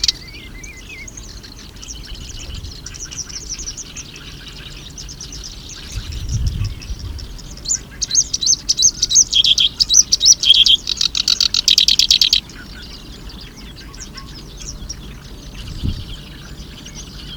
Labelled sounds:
Black-browed Reed Warbler (Acrocephalus bistrigiceps)
- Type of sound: song